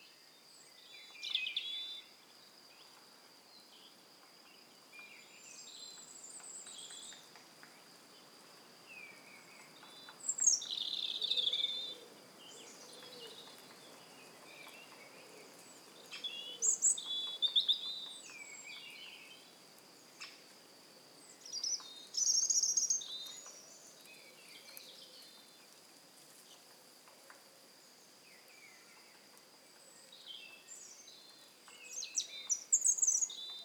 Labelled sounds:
European Robin (Erithacus rubecula)
- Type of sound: song